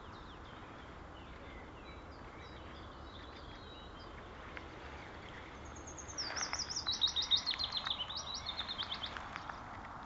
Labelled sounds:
Willow Warbler (Phylloscopus trochilus)
- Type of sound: song